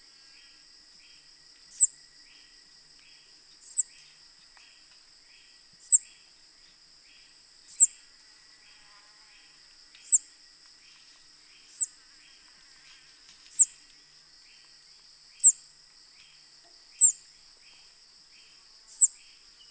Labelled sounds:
Purple Honeycreeper (Cyanerpes caeruleus)
- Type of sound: song?